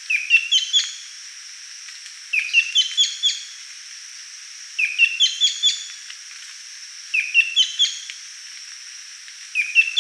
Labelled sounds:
Winchell's Kingfisher (Todiramphus winchelli)
- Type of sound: song